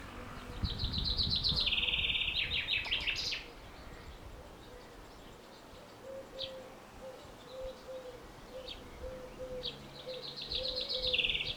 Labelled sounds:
Common Chaffinch (Fringilla coelebs)
- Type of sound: song
- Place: Gedser, Danmarksgade, Denmark
- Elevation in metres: 8
- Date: 2008-05-29 17:47